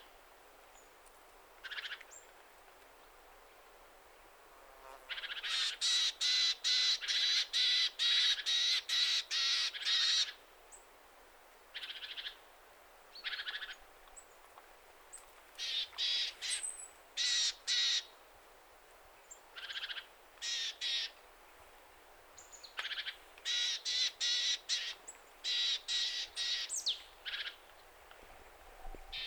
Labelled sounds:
Willow Tit (Poecile montanus)
- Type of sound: call